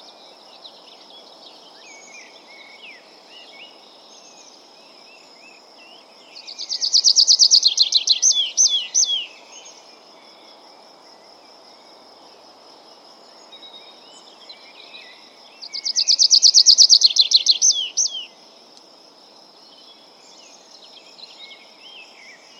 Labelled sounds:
Tree Pipit (Anthus trivialis)
- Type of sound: song